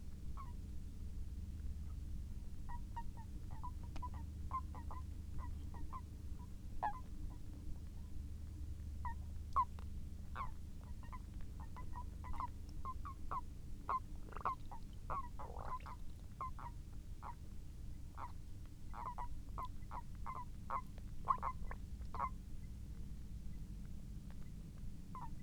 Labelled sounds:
Common Toad (Bufo bufo)
- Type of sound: advertisement call